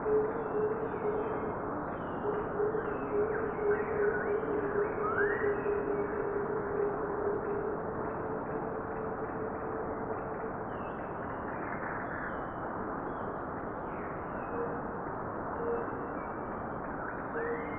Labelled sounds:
Tambourine Dove (Turtur tympanistria)
- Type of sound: song
- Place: Nyamigado camp (and day trips from here), Mafwemiro forest, Mpwapwa, Dodoma Region, Tanzania
- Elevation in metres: 1996
- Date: 2019-06-16 06:31